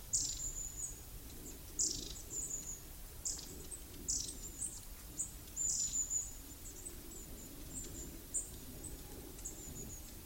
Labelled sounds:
Long-tailed Tit (Aegithalos caudatus)
- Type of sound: flight call